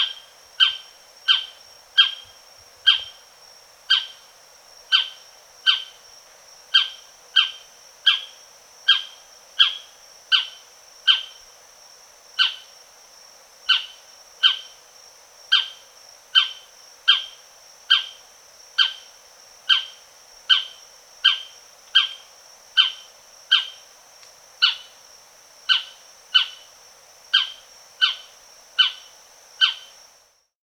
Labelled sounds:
Saffron-crested Tyrant-Manakin (Neopelma chrysocephalum)
- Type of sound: call